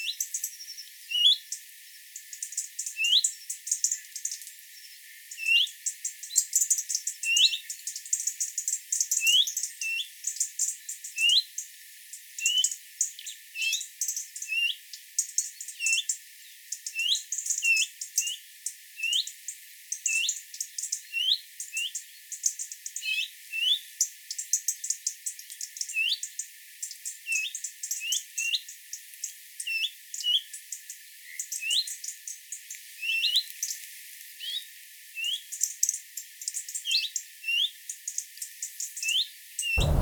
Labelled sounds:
Common Redstart (Phoenicurus phoenicurus)